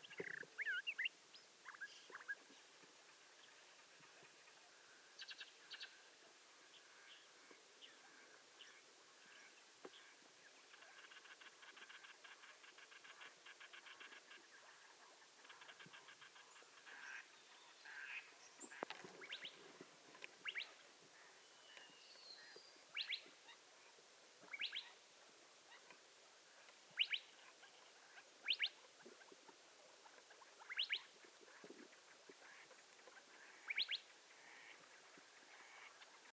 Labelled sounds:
Curve-billed Thrasher (Toxostoma curvirostre)